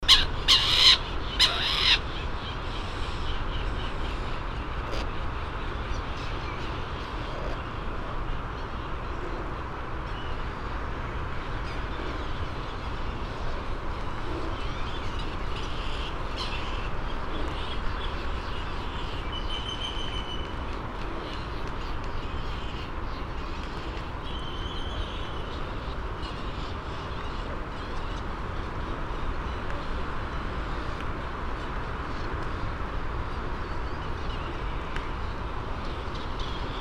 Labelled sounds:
Bonin Petrel (Pterodroma hypoleuca)
- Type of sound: call, flight call
- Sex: female, male
- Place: Sand Island Midway Atoll, United States
- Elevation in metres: 10
- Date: 2012-03-18 05:20